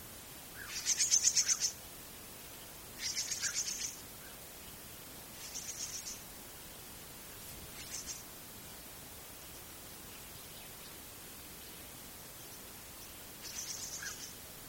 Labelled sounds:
Shiny Whistling Thrush (Myophonus melanurus)
- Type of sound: call
- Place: Mount Kerinci, West Sumatra, Sumatra, Indonesia
- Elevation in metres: 2100
- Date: 2015-02-26 15:30